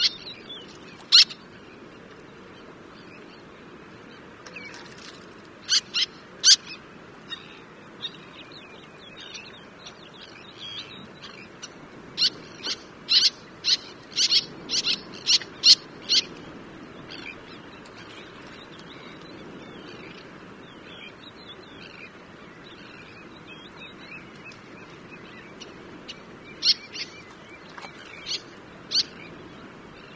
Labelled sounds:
Little Tern (Sternula albifrons)
- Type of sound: flight call